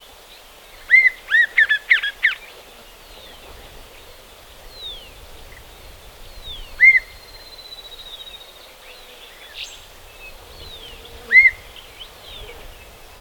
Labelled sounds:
Hooded Robin (Melanodryas cucullata)
- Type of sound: call, song
- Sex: male
- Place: Bowra Station, near Cunnamulla, Queensland, Australia
- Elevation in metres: 200
- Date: 2016-09-04 06:30
- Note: Male calling while perched